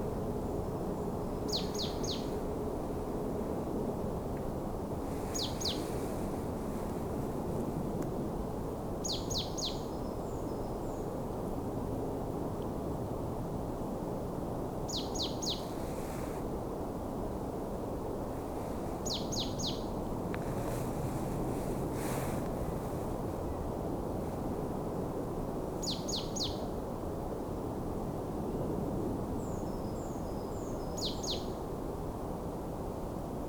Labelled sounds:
Great Tit (Parus major)